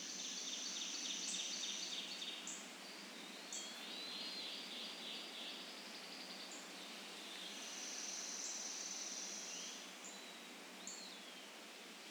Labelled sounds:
Ovenbird (Seiurus aurocapilla)
- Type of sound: song